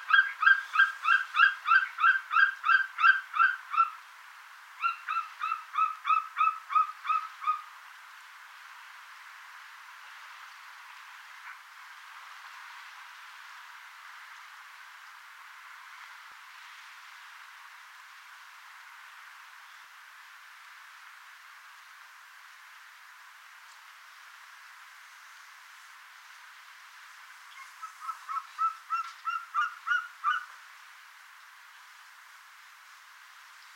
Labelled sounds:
Golden Eagle (Aquila chrysaetos)
- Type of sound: song